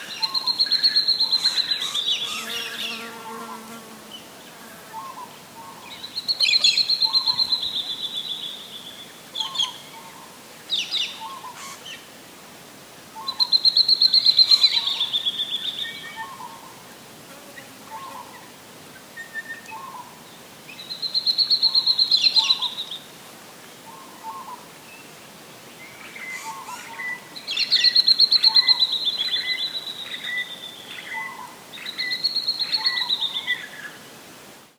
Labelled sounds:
Brown Treecreeper (Climacteris picumnus)
- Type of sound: call
- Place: The Charcoal Tank Nature Reserve, West Wyalong, Bland Shire Council, New South Wales, Australia
- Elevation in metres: 280
- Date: 2017-08-25 13:00